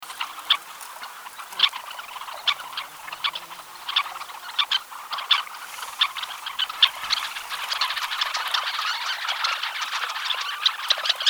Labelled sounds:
Red-necked Phalarope (Phalaropus lobatus)
- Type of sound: call
- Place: Safety Sound, Nome Census Area, Alaska, United States
- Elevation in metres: 0
- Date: 2015-06-02 14:18
- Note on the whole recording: flock feeding on the water